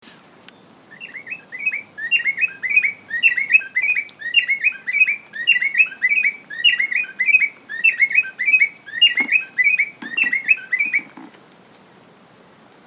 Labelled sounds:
Grey-breasted Wood Wren (Henicorhina leucophrys)
- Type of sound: song
- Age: adult
- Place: Reserva Natural de las Aves El Pangán, Carretera a Barbacoas, Junin, Nariño., Colombia
- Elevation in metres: 1100
- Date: 2020-03-18 14:52
- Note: Grabación realizada con grabadora de voz SONY y cortada con la app Sound Organizer. Sendero Tangara Verde